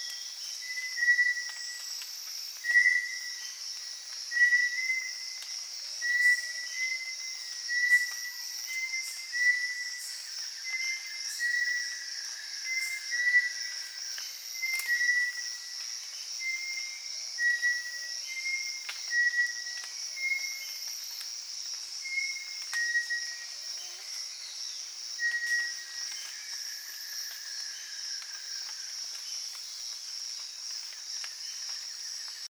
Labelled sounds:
Bartlett's Tinamou (Crypturellus bartletti)
- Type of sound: song